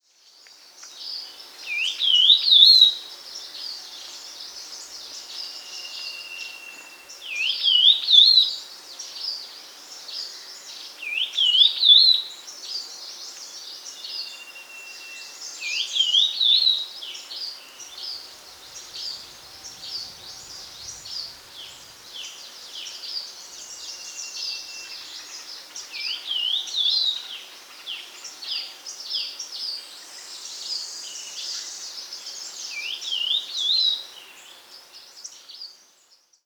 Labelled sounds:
Bar-throated Minla (Actinodura strigula)
- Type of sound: song
- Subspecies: castanicauda
- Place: Doi Inthanon National Park, Summit, Thailand
- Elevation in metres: 2500
- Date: 2021-03-26 08:06
- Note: Buff-barred Warbler trill song on wintering grounds at 0:30 likely signals return migration. Ubiquitous on this date, the following day there were none to be found